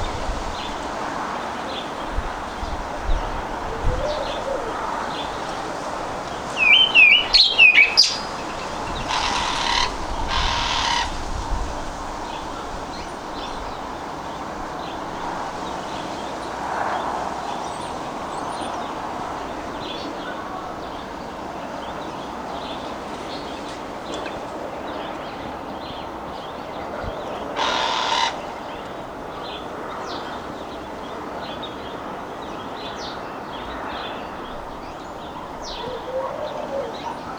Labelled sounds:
Karoo Thrush (Turdus smithi)
- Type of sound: song